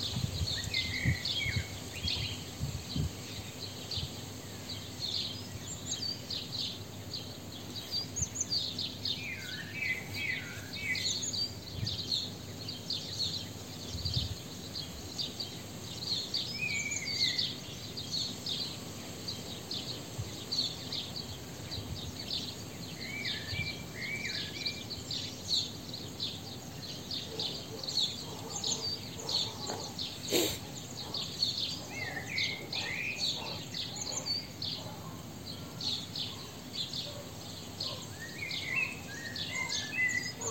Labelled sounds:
Coal Tit (Periparus ater)